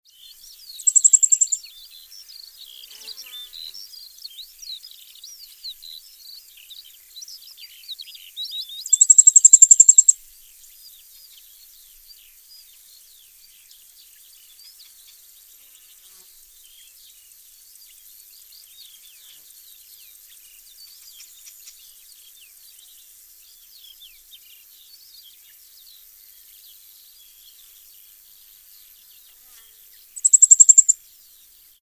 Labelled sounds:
Eurasian Wryneck (Jynx torquilla)
- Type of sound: begging call
- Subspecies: torquilla
- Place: Lazdijų seniūnija (near Virbalai), Lazdijų rajono savivaldybė, Alytaus apskritis, Lithuania
- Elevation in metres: 180
- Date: 2016-06-29 15:00